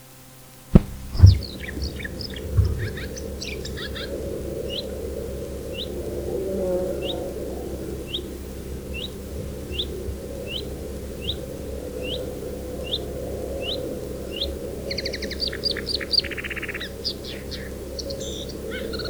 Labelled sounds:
Marsh Warbler (Acrocephalus palustris)
- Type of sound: mimicry/imitation, song
- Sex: male
- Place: Mjölby Municipality, Östergötland County, Sweden
- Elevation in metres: 100
- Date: 1977-06-08 22:00
- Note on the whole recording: Some imitations: Redwing 1:54, Hunters Cisticola 3:21, Redshank 6:11, Chaffinch song and call 7:04, African Paradise flycatcher 8:09